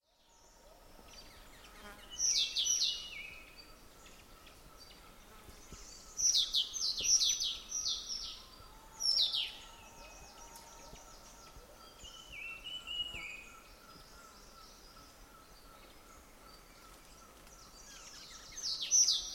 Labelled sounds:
Whiskered Yuhina (Yuhina flavicollis)
- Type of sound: call
- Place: Mindat, Chin State, Myanmar
- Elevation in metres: 2600
- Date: 2016-04-01 10:00